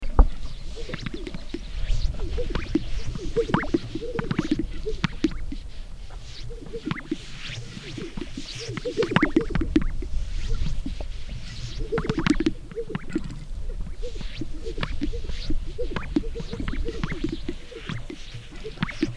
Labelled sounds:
Sage Grouse (Centrocercus urophasianus)
- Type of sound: song, lekking males
- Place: Grouse lek, Jackson County, Colorado, United States
- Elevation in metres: 2600
- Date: 2015-04-25 06:38